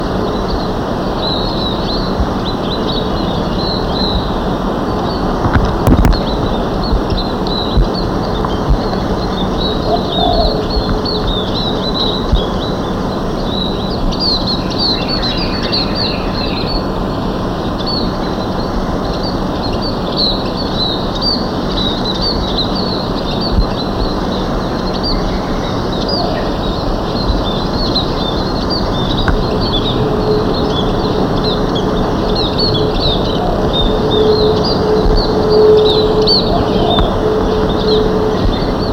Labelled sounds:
Scaly-breasted Munia (Lonchura punctulata)
- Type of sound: call
- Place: Kuta Beach, Bali, Indonesia
- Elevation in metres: 10
- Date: 1997-08-17
- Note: Group